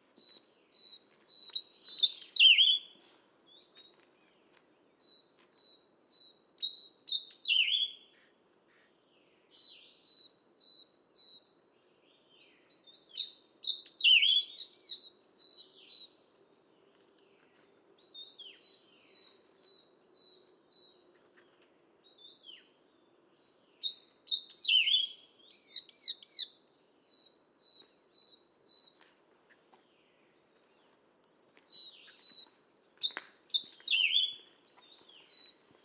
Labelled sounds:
Steere's Liocichla (Liocichla steerii)